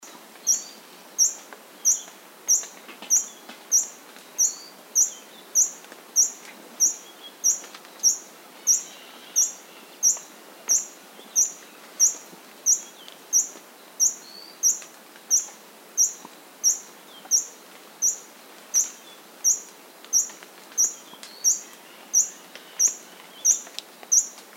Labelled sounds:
Bronzy Inca (Coeligena coeligena)
- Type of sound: song
- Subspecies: obscura
- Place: ACP Abra Patricia-Alto Nieva, San Martín, Peru
- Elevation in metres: 2100
- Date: 2008-05-19 08:38